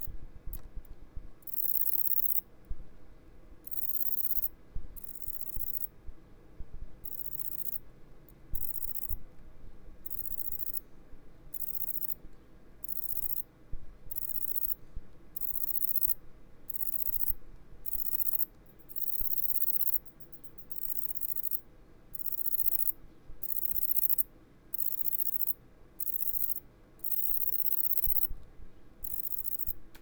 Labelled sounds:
Bicolorana bicolor
- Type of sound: calling song